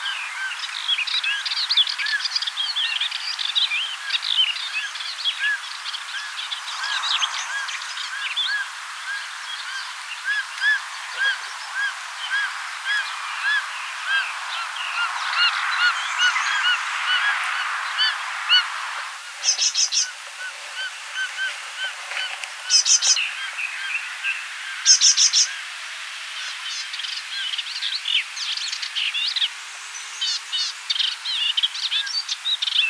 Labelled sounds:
Short-toed Snake Eagle (Circaetus gallicus)
- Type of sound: flight call